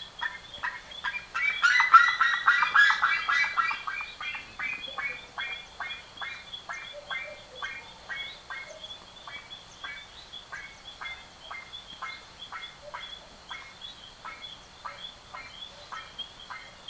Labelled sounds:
Cauca Guan (Penelope perspicax)